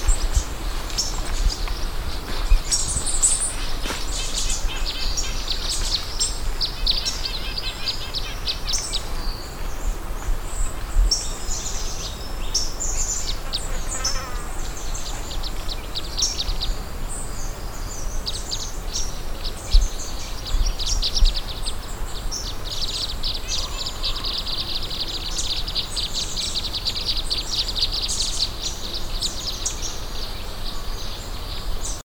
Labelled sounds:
Red Crossbill (Loxia curvirostra)